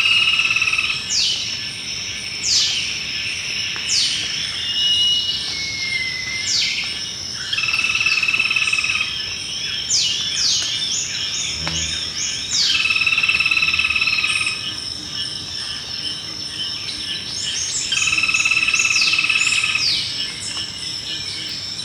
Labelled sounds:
Olive-backed Foliage-gleaner (Automolus infuscatus)
- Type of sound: song